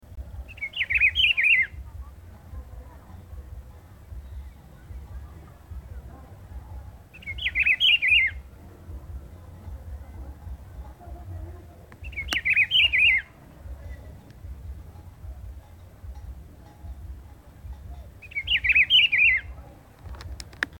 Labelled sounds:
Rufous-browed Peppershrike (Cyclarhis gujanensis)
- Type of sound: song
- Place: Caatinga da Serra Alta - Mata grande - Alagoas - Brasil, Brazil
- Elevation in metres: 400
- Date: 2012-07-21